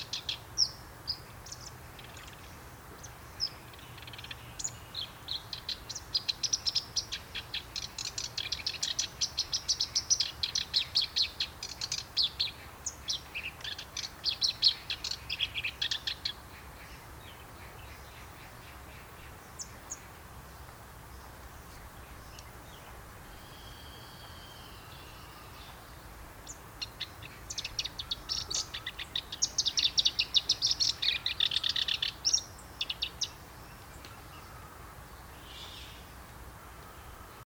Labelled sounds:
Black-browed Reed Warbler (Acrocephalus bistrigiceps)